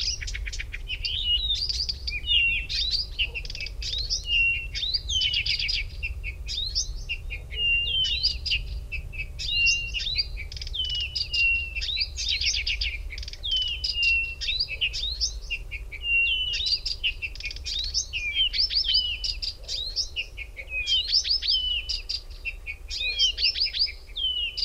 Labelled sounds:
Blyth's Reed Warbler (Acrocephalus dumetorum)